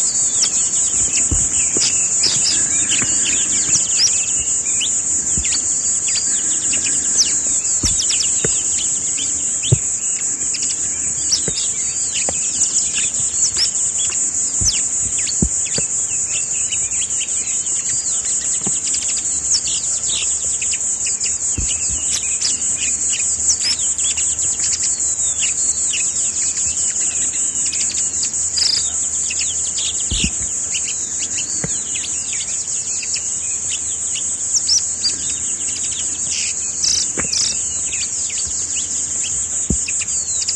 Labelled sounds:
Citron-headed Yellow Finch (Sicalis luteocephala)
- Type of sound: song